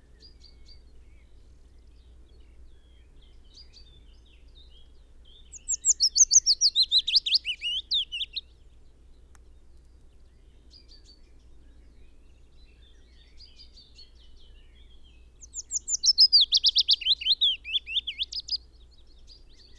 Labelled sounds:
Willow Warbler (Phylloscopus trochilus)
- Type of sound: song